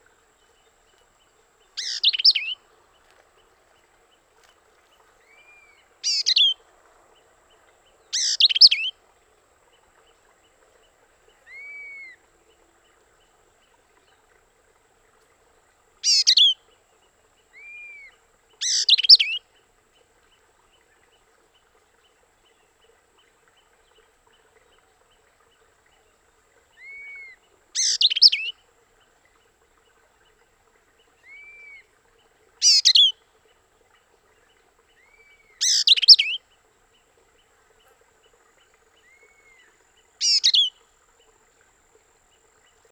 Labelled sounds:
Dwarf Vireo (Vireo nelsoni)
- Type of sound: song